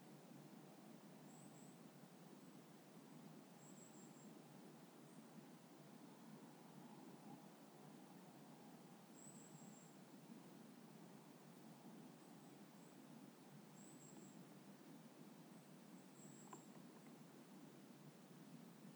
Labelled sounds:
Goldcrest (Regulus regulus)
- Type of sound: call